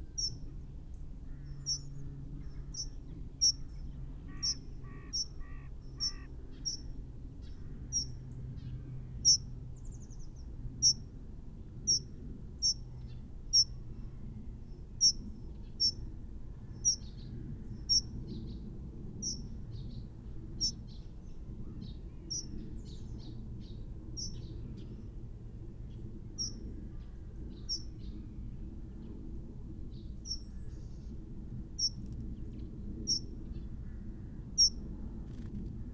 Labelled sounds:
Dunnock (Prunella modularis)
- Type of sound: call